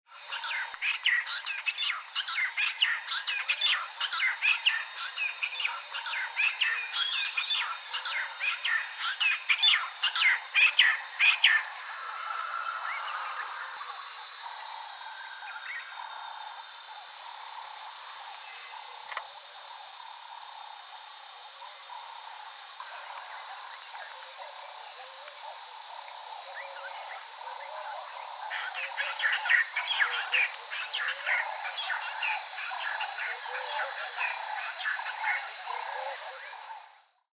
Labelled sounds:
Hartlaub's Spurfowl (Pternistis hartlaubi)
- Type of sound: song
- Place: Omaruru area west, Namibia
- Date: 2016-11-11 5:30